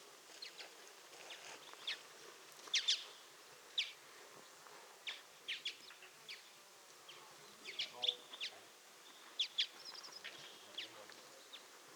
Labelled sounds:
Twite (Linaria flavirostris)
- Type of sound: flight call
- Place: Chandmani, Khovd, Mongolia
- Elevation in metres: 3400
- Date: 2022-08-28 10:00